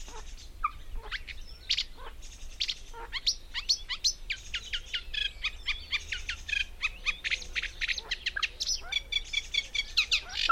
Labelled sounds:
Eurasian Reed Warbler (Acrocephalus scirpaceus)
- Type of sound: song
- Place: Porth Hellick, St Mary's, Isles of Scilly, England, United Kingdom
- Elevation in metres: 0
- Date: 2014-05-18 13:30
- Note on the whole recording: Recording unedited other than cutting a little bit off at beginning. Bird singing from within small bush (Rusty Willow Salix sp) adjacent to small pond